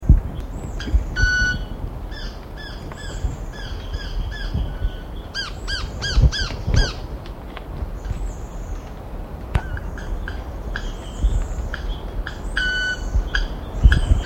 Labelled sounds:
Club-winged Manakin (Machaeropterus deliciosus)
- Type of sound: call, song
- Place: Lower Tandayapa Valley, Pichincha, Ecuador
- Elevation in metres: 1600
- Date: 1999-10-03 09:00